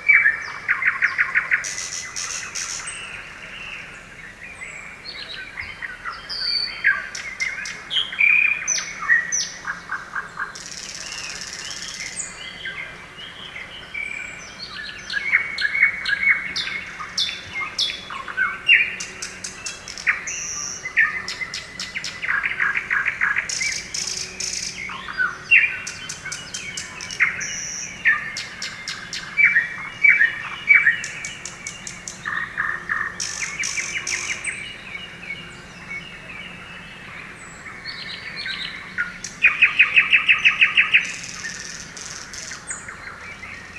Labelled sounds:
Thrush Nightingale (Luscinia luscinia)
- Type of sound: song